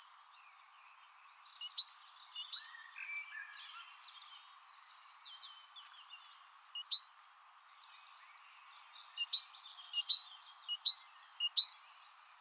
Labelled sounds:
Great Tit (Parus major)
- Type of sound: call
- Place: les Douets (near Feuguerolles-Bully), Calvados, Normandy, France
- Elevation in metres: 40
- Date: 2024-03-06 17:42